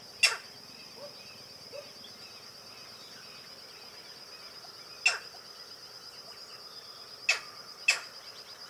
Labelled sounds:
Striated Heron (Butorides striata)
- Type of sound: call
- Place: Doutor Pedrinho, Doutor Pedrinho, Santa Catarina, Brazil
- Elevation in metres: 500
- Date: 2015-12-08 09:42